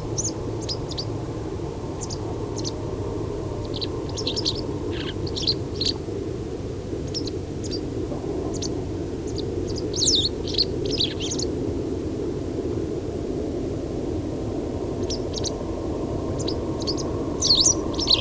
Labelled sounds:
White Wagtail (Motacilla alba)
- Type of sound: autumn singing